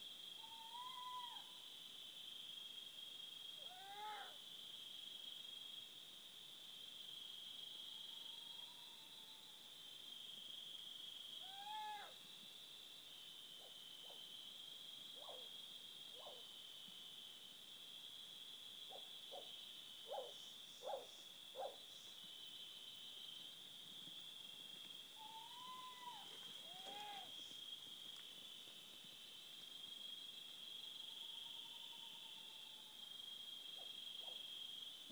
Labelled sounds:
Mottled Owl (Strix virgata)
- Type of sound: call